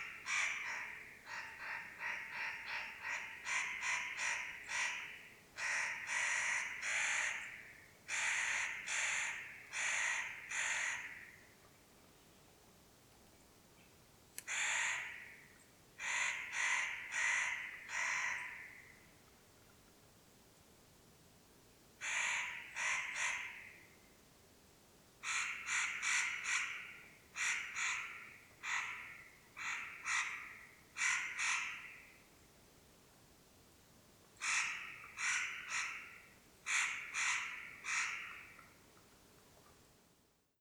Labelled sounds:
Spotted Nutcracker (Nucifraga caryocatactes)
- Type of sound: call